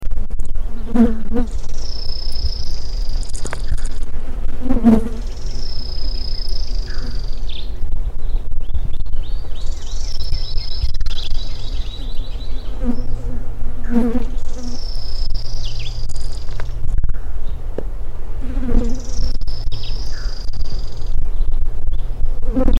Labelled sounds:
Short-billed Canastero (Asthenes baeri)
- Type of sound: song
- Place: 18km northeast of JV Gonzales, Salta, Argentina
- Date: 2004-11-21 7:30